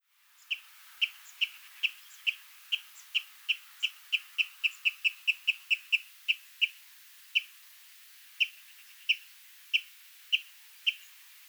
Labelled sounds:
Water Rail (Rallus aquaticus)
- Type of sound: song
- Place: Pechão (near Olhão), Olhão, Faro District, Portugal
- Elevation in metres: 0
- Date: 2021-01-28 07:00